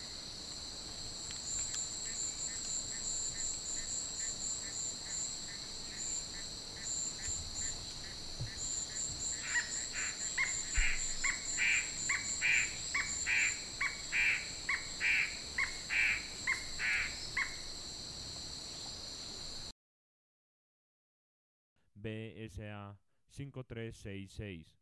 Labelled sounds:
Grey Antbird (Cercomacra cinerascens)